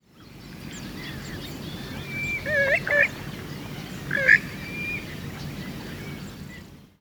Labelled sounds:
Western Swamphen (Porphyrio porphyrio)
- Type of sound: call
- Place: Marjal dels Moros (Sagunt), Valencia, Comunidad Valenciana, Spain
- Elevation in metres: 0
- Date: 2020-06-23 06:45